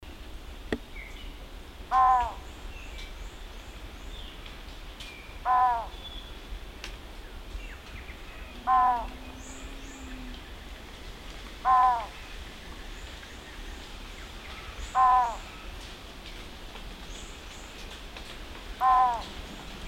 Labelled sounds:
Broad-billed Motmot (Electron platyrhynchum)
- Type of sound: call
- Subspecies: pyrrholaemum
- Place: Buena Vista, Ichilo, Santa Cruz, Bolivia
- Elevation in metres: 380
- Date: 2015-10-11 15:00